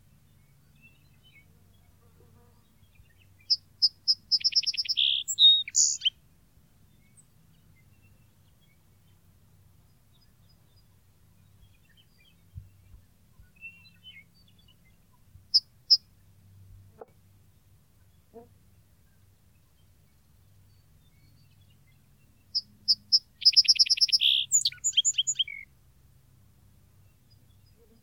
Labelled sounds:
Song Sparrow (Melospiza melodia)
- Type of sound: song
- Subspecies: heermanni
- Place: Rd 155, Yolo County, California, United States
- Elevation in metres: 0
- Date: 2019-04-15 10:30
- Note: likely on territory; known breeding area